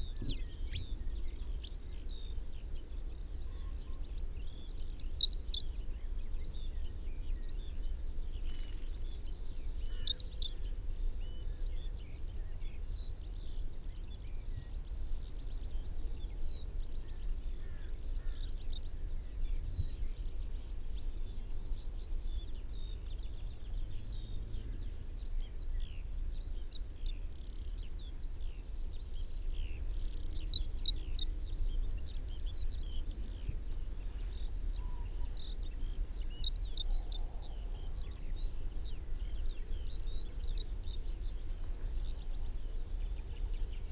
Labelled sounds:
Western Yellow Wagtail (Motacilla flava)